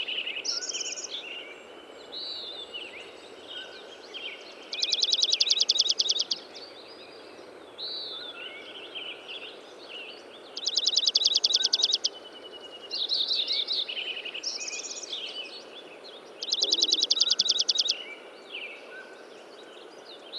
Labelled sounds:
Dark-eyed Junco (Junco hyemalis)
- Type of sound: song